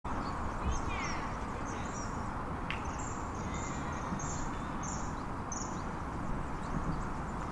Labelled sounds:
Common Kingfisher (Alcedo atthis)
- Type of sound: alarm call, call
- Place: parque del alamillo, sevilla, andalucía, Spain
- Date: 2014-11-10